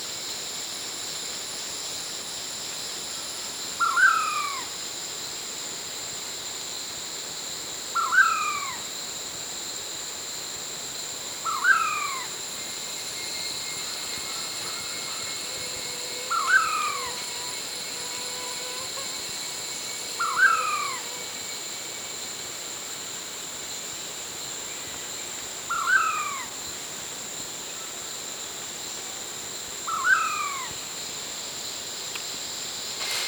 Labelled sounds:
Blue-headed Pitta (Hydrornis baudii)
- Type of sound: song
- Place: Sepilok Forest Reserve, Malaysia
- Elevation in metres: 30
- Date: 1982-12-19 10:30